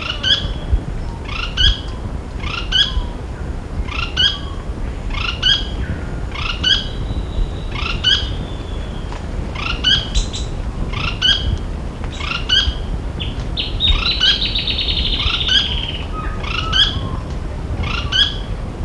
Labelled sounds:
Chestnut-throated Spinetail (Synallaxis cherriei)